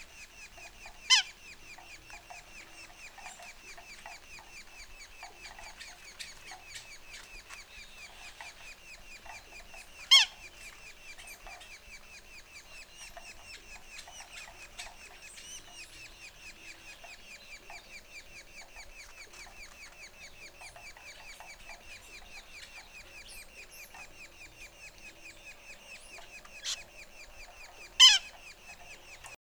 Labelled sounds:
Red-naped Sapsucker (Sphyrapicus nuchalis)
- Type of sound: call